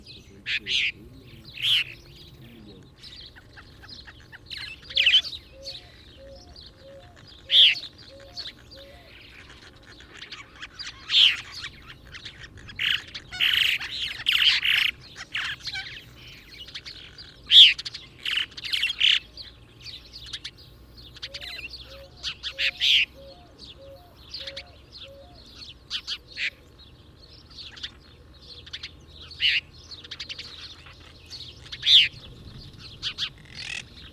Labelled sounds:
Grey-breasted Martin (Progne chalybea)
- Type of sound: call
- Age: adult
- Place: Barra do Quaraí, Rio Grande do Sul, Brazil
- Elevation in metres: 50
- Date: 2022-12-12 09:30